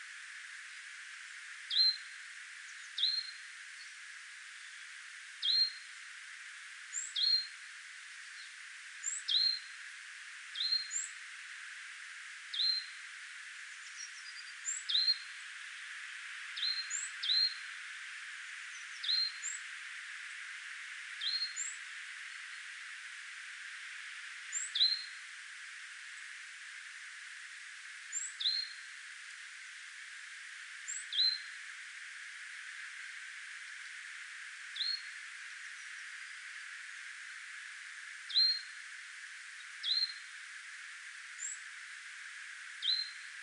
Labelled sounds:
Coal Tit (Periparus ater)
- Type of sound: call